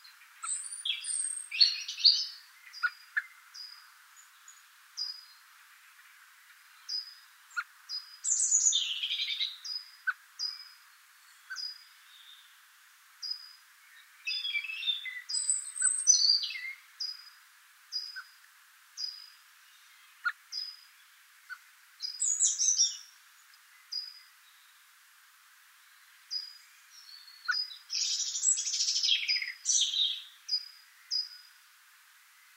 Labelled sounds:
European Robin (Erithacus rubecula)
- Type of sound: song